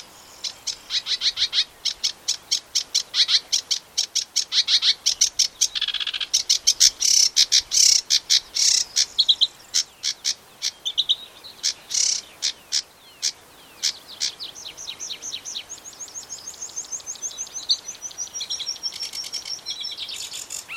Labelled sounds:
Sedge Warbler (Acrocephalus schoenobaenus)
- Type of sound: song